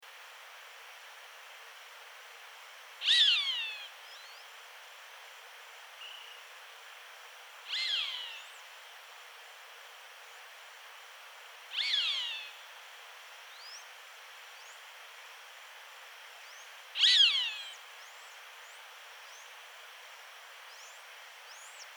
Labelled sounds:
Roadside Hawk (Rupornis magnirostris)
- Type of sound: song
- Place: ReBio Tinguá, Estação Rio D'Ouro, Nova Iguaçu, Rio de Janeiro, Brazil
- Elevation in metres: 220
- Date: 2013-06-30 16:30